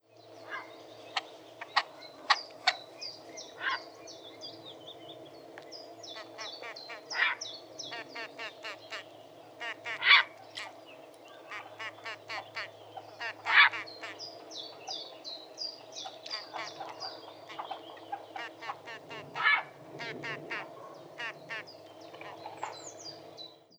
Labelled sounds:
Great Crested Grebe (Podiceps cristatus)
- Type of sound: call
- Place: Tchořovice, Strakonice, Jihočeský kraj, Czech Republic
- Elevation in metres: 460
- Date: 2021-04-25 11:30